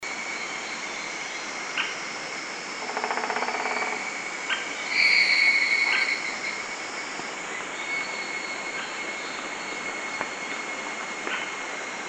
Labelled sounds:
White-backed Woodpecker (Dendrocopos leucotos)
- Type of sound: call, drumming
- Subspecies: owstoni
- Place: Kinsakubaru, Amami-Oshima, Kagoshima Prefecture, Japan
- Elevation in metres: 320
- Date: 2003-07-19 07:20